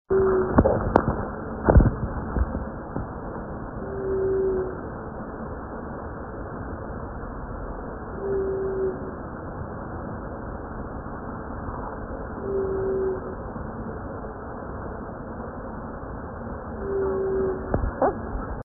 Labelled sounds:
White-tipped Dove (Leptotila verreauxi)
- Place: Martín García Island, La Plata, Buenos Aires Province, Argentina
- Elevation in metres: 10
- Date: 2024-03-24 11:34